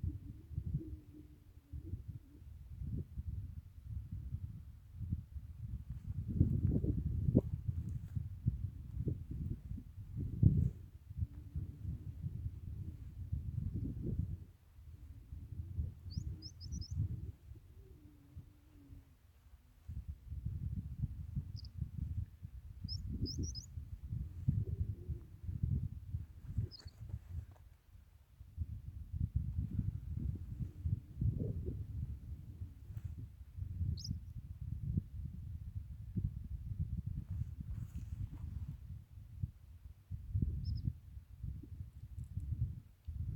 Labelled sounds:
Horned Lark (Eremophila alpestris)